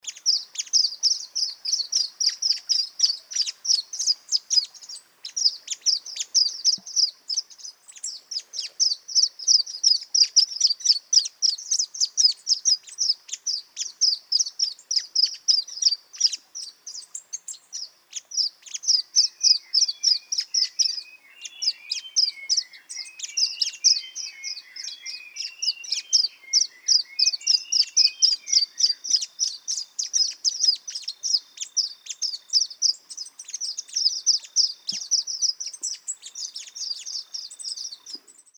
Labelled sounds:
Chestnut-bellied Flowerpiercer (Diglossa gloriosissima)
- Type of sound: song
- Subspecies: gloriosissima
- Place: Montezuma Peak Road, Pueblo Rico, Risaralda, W Andes - Tatama National Park, Colombia
- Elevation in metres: 2480
- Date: 2012-04-22 08:04
- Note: High altitude montane forest.Pair, after playback